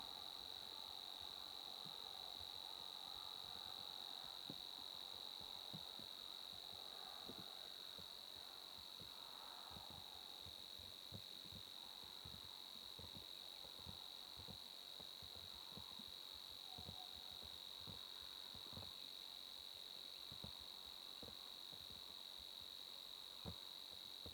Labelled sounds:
Savi's Warbler (Locustella luscinioides)
- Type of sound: song
- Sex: male
- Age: adult
- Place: Arrondissement d'Abbeville (near Noyelles-sur-Mer), Somme, Hauts-de-France, France
- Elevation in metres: 0
- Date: 2021-04-28 00:57